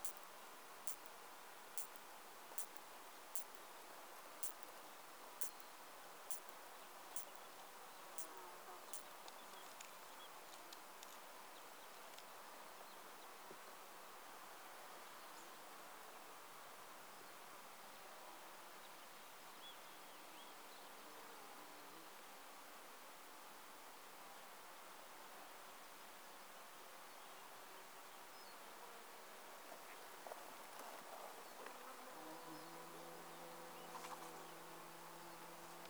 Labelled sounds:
Curve-tailed Plump Bush-cricket (Isophya camptoxypha)
- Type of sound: calling song